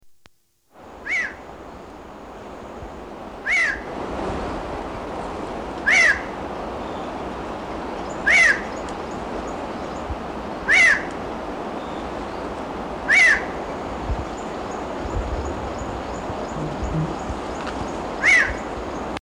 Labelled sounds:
Hooded Tinamou (Nothocercus nigrocapillus)
- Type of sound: song
- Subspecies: nigrocapillus
- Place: Cock-of-the-Rock Lodge, San Pedro, Pilcopata Road, Dpto. Cusco, Peru
- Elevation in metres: 1430